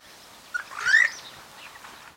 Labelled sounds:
Western Swamphen (Porphyrio porphyrio)
- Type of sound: call
- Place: Área Metropolitana de Sevilla (near La Puebla del Río), Sevilla, Andalucía, Spain
- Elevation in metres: 0
- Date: 2018-03-31 10:00